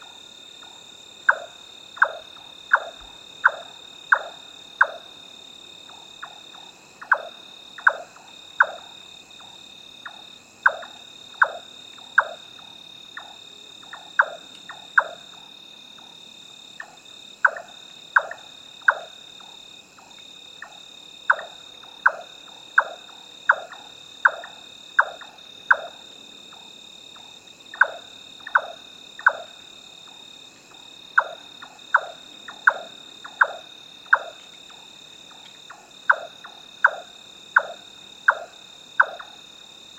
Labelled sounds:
Large-tailed Nightjar (Caprimulgus macrurus)
- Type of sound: call, song
- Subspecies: albonotatus
- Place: Kalesar, Yamuna Nagar, Haryana, India
- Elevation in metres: 380
- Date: 2019-04-13 20:14
- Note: The Large-tailed nightjars were flying around, perching on tree branches and rocks and sitting on ground. Most of the birds called. There were more than seven birds in the area. Besides the focal birds, two more individuals can be heard calling in this recording